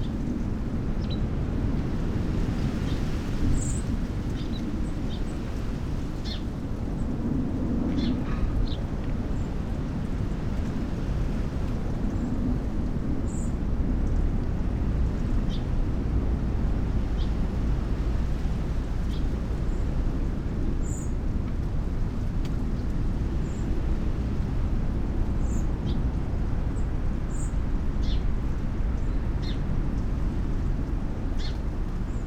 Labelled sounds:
Eurasian Tree Sparrow (Passer montanus)